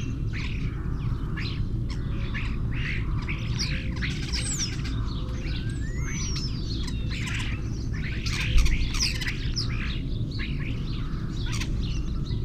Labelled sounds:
Common Starling (Sturnus vulgaris)